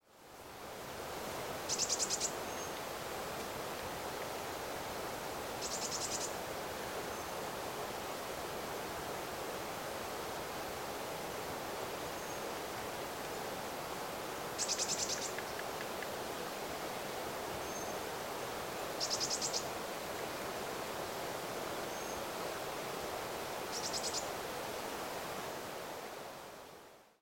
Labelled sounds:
Eurasian Blue Tit (Cyanistes caeruleus)
- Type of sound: call
- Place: Alvega e Concavada (near Concavada), Abrantes, Santarém, Portugal
- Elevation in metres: 60
- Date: 2021-01-16 17:00